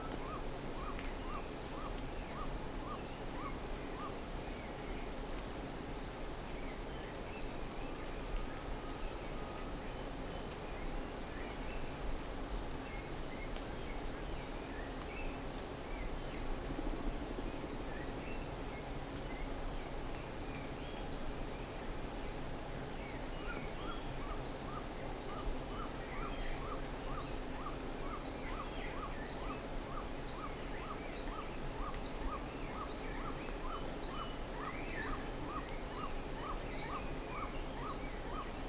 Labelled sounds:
Andean Guan (Penelope montagnii)
- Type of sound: call